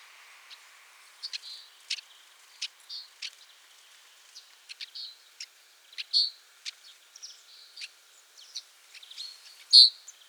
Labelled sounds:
Eurasian Tree Sparrow (Passer montanus)
- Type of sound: flight call
- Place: Włodawa (near Żłobek), włodawski, lubelskie, Poland
- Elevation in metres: 160
- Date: 2019-03-21 09:00